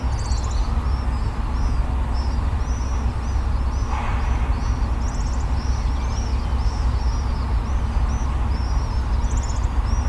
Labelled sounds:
European Serin (Serinus serinus)
- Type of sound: call
- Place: São Nicolau (near Lisboa), Lisbon, Lisboa, Portugal
- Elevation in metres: 10
- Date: 2022-04-24 07:07